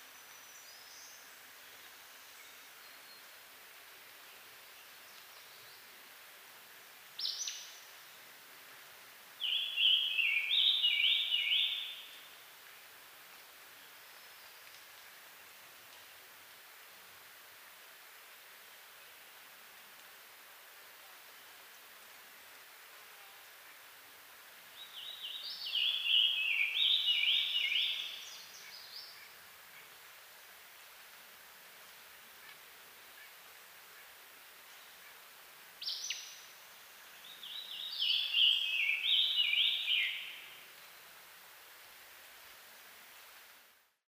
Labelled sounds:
Scarlet Tanager (Piranga olivacea)